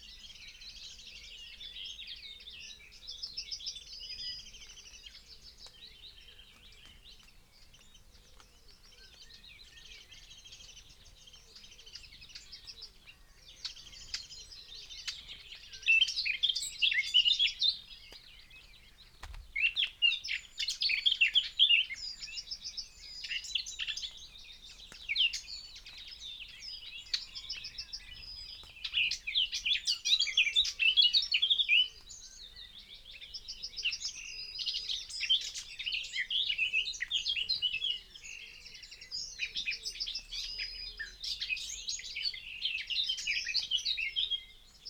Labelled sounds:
Eurasian Blackcap (Sylvia atricapilla)